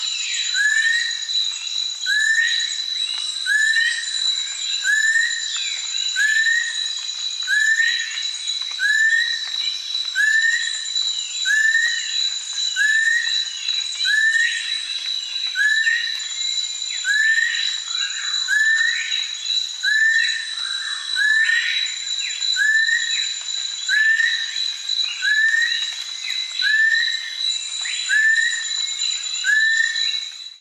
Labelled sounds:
Rufous-collared Kingfisher (Actenoides concretus)
- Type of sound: song
- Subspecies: concretus
- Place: Johor, Panti Forest Reserve, Bunker Trail, Malaysia
- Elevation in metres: 10